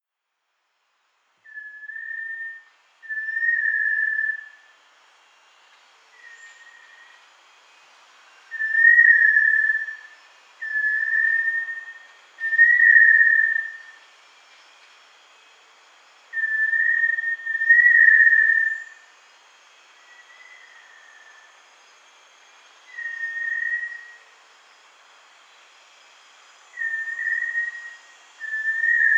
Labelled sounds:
Little Tinamou (Crypturellus soui)
- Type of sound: duet, song
- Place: RN Bellavista, Victoria, Colombia
- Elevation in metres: 1000
- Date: 2022-07-03 10:16